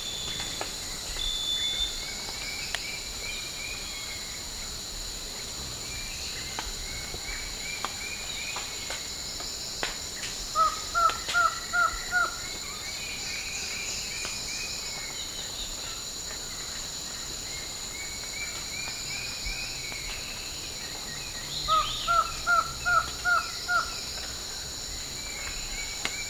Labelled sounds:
White-shouldered Antshrike (Thamnophilus aethiops)